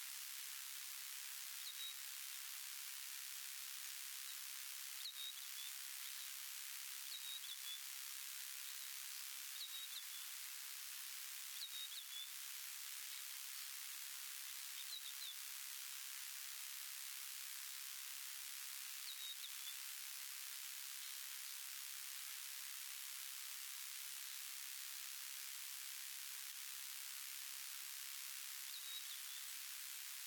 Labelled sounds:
Pine Grosbeak (Pinicola enucleator)
- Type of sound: call